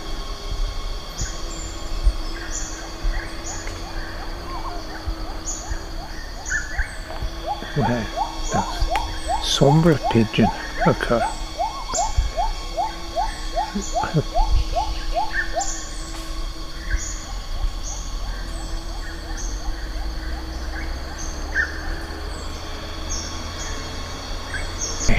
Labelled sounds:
Amboyna Cuckoo-Dove (Macropygia amboinensis)
- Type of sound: song